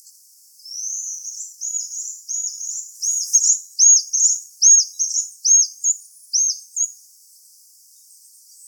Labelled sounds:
Slaty-backed Chat-Tyrant (Ochthoeca cinnamomeiventris)
- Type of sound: song
- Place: Cuyuja (near Mospa), Quijos, Napo, Ecuador
- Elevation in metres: 2800
- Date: 2016-02-01 08:00